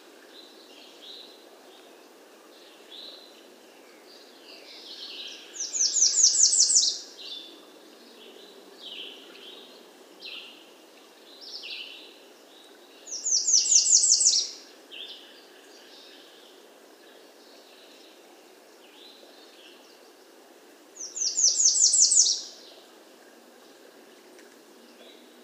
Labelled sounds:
American Redstart (Setophaga ruticilla)
- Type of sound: song